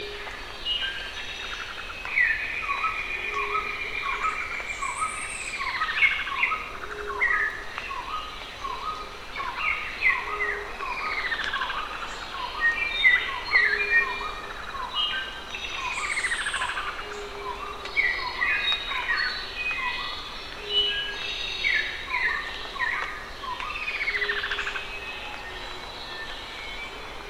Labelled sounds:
Spotted Wood Quail (Odontophorus guttatus)
- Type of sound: song
- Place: Valle Nacional road, Oaxaca, Mexico
- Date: 2003-04-16 08:00
- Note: ID certainty 100%. (Archiv. tape 168 side A track 8 seq. A)